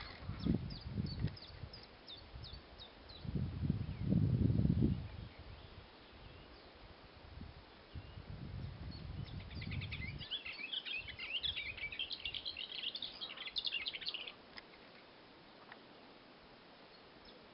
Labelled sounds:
Booted Warbler (Iduna caligata)
- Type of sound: song